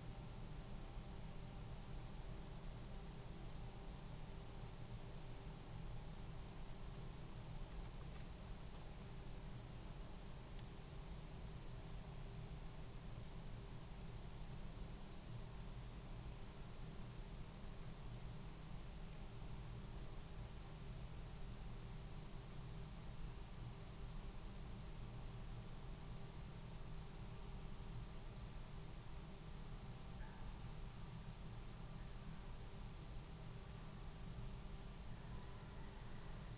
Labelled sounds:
Tawny Owl (Strix aluco)